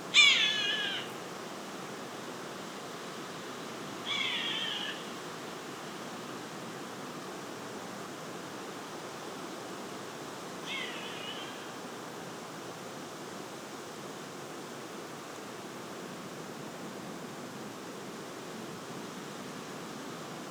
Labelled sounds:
Common Buzzard (Buteo buteo)
- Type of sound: begging call